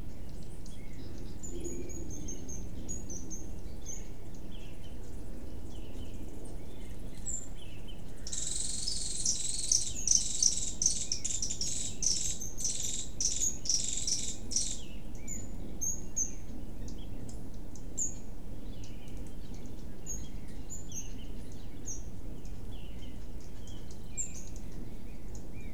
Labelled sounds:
Thorn-tailed Rayadito (Aphrastura spinicauda)
- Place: Estancilla, Valdivia, Chile
- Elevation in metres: 10
- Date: 2024-01-23 11:00